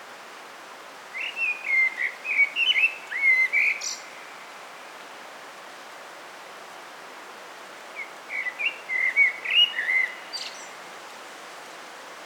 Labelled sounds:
Common Blackbird (Turdus merula)
- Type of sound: song